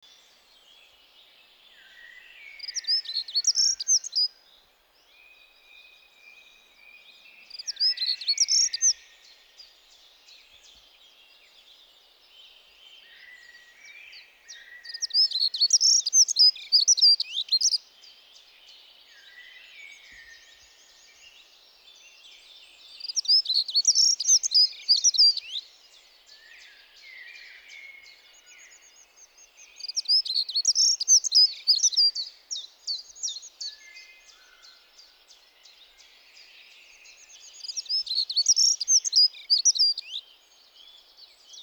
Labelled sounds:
Dunnock (Prunella modularis)
- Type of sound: song
- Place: Voulaines-les-Templiers, Côte-d'Or, Burgandy, France
- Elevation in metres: 280
- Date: 1993-05-31 11:00